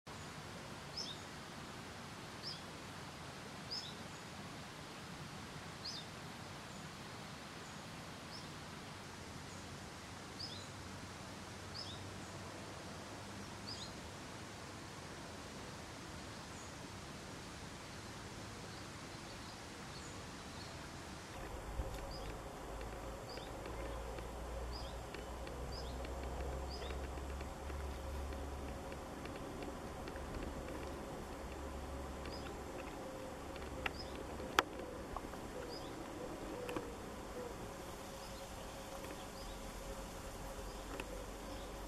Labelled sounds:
Common Chiffchaff (Phylloscopus collybita)
- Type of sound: call
- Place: Dobřichov, Kolín District, Central Bohemian Region, Czech Republic
- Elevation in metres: 190
- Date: 2016-08-04 13:30